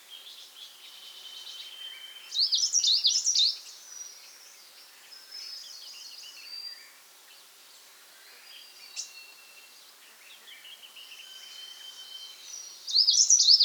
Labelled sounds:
Davison's Leaf Warbler (Phylloscopus intensior)
- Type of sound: song